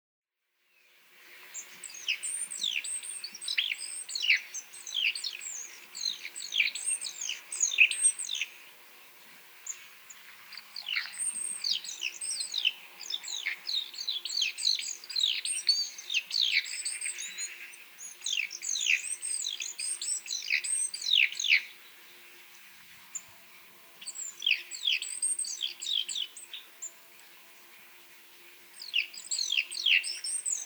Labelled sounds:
Great Tit (Parus major)
- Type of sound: call, song
- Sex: female, male
- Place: Ringsaker, Hedmark, Norway
- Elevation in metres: 120
- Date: 2014-02-11 14:30